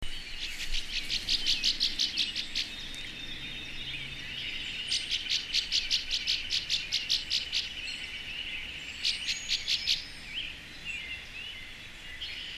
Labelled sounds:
Northern Rough-winged Swallow (Stelgidopteryx serripennis)
- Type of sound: call
- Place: Elkins Park, PA, United States
- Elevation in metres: 60
- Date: 2012-04-16 08:00